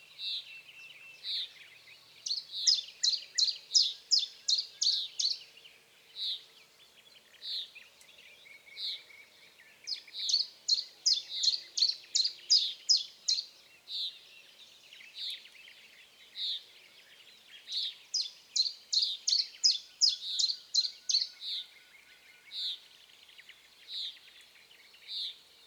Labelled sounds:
Common Chiffchaff (Phylloscopus collybita)
- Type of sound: song